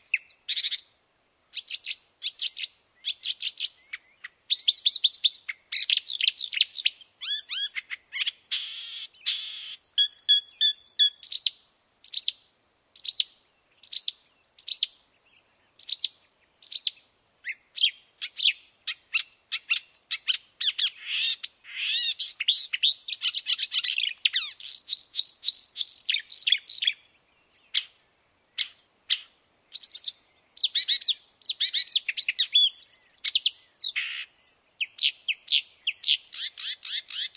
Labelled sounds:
Marsh Warbler (Acrocephalus palustris)